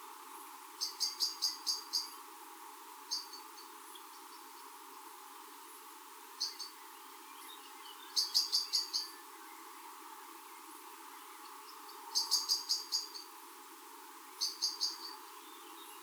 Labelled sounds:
Common Blackbird (Turdus merula)